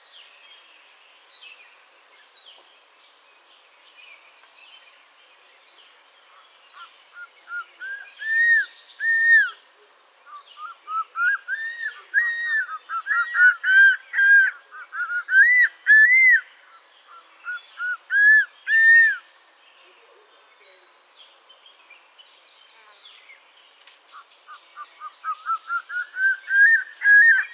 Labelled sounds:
Crested Serpent Eagle (Spilornis cheela)
- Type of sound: flight call